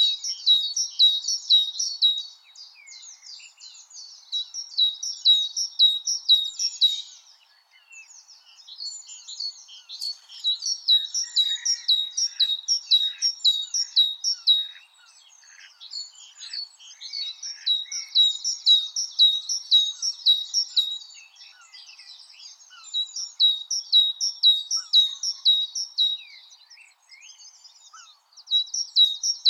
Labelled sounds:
Great Tit (Parus major)
- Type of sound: song